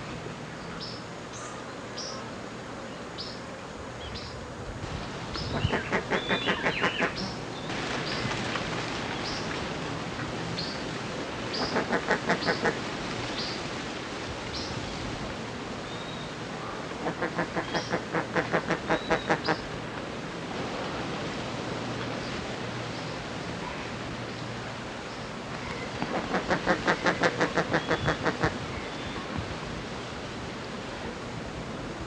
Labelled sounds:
Roseate Spoonbill (Platalea ajaja)
- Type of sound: call